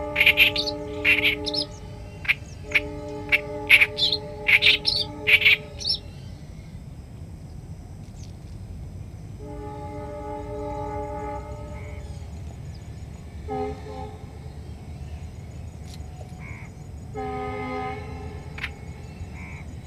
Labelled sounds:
Clamorous Reed Warbler (Acrocephalus stentoreus)
- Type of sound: call